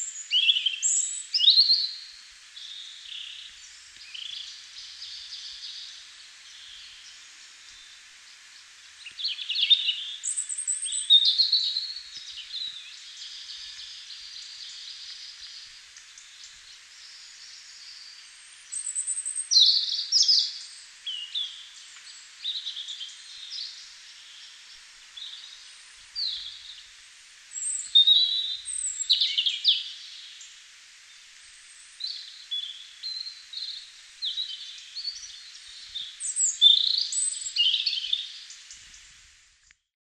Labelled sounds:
European Robin (Erithacus rubecula)
- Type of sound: song